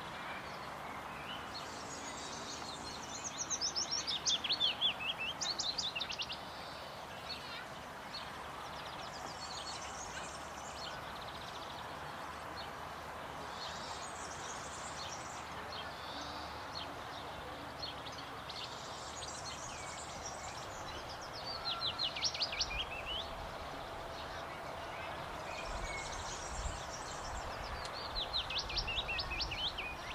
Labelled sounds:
Willow Warbler (Phylloscopus trochilus)
- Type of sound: subsong